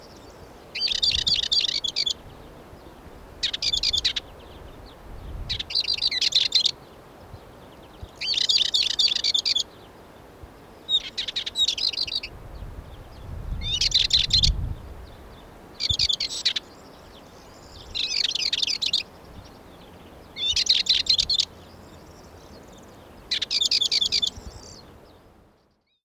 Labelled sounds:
Balearic Warbler (Curruca balearica)
- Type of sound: song
- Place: Migjorn (near Portocolom), Illes Balears, Illes Balears, Spain
- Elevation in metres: 20
- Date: 2018-04-10 09:30